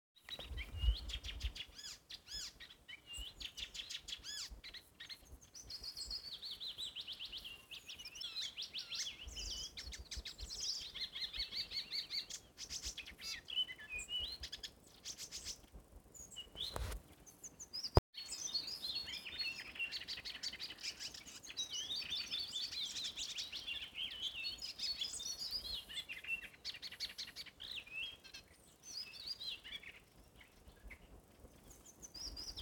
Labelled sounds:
Icterine Warbler (Hippolais icterina)
- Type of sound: song
- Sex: male
- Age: adult
- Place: Djupdalen, Sweden
- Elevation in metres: 100
- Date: 2023-05-12 10:00